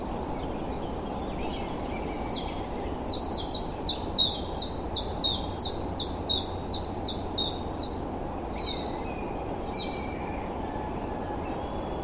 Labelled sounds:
Western Marsh Harrier (Circus aeruginosus)
- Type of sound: call
- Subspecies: aeruginosus
- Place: Île de Ré, France
- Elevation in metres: 0
- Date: 2014-03-01 10:00